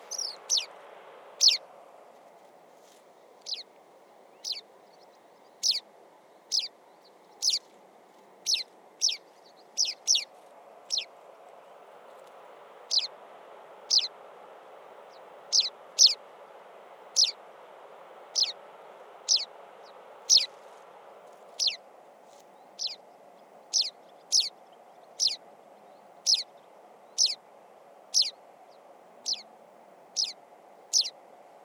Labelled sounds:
Tawny Pipit (Anthus campestris)
- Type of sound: alarm call, flight call
- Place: Ravlunda skjutfält, Skåne, Sweden
- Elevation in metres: 30
- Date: 2018-07-28 06:00